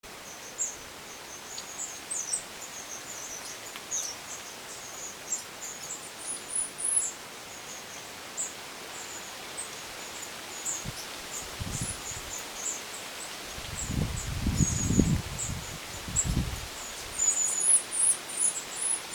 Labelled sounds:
Long-tailed Tit (Aegithalos caudatus)
- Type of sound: call
- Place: Kharabalinskiy rayon, Astrakhanskaya oblast', Russian Federation
- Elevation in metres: -20
- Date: 2016-10-15 08:00